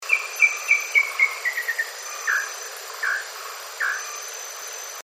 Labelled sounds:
Small-billed Tinamou (Crypturellus parvirostris)
- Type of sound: song
- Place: P.A. Agua Branca, Nova Olinda, State of Tocantins, Brazil
- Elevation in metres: 240
- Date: 2009-05-19 07:00